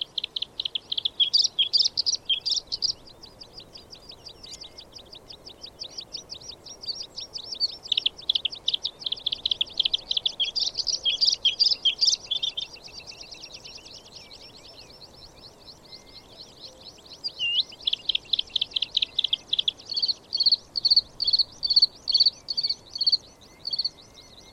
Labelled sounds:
Bluethroat (Luscinia svecica)
- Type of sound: song